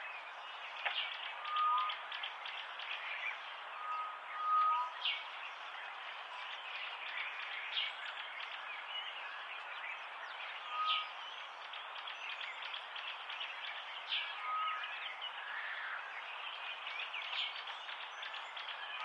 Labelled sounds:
Tropical Boubou (Laniarius major)
- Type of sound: song